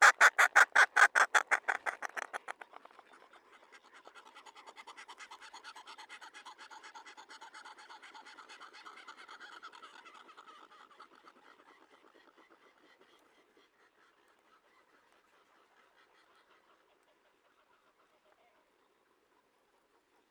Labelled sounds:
Antarctic Petrel (Thalassoica antarctica)